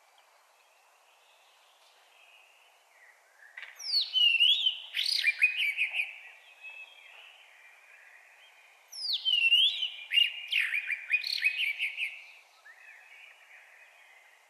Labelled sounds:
Chinese Blackbird (Turdus mandarinus)